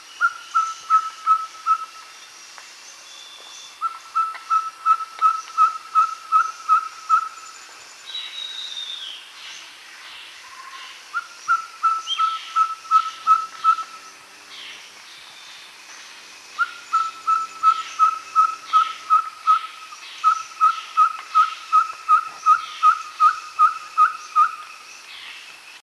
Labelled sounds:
Ferruginous Pygmy Owl (Glaucidium brasilianum)
- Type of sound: song